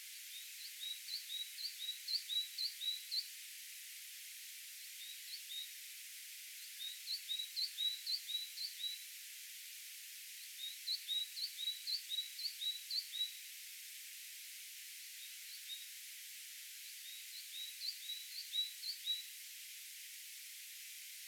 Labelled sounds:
Coal Tit (Periparus ater)
- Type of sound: song